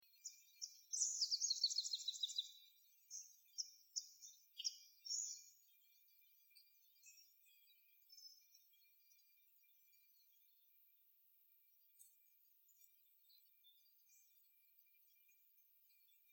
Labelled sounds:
Olive-backed Sunbird (Cinnyris jugularis)
- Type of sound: call, song
- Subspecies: infrenatus
- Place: Melai One, Wangi-Wangi Island, Wakatobi Regency, South East Sulawesi, Indonesia
- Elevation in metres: 10
- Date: 2010-07-12 07:00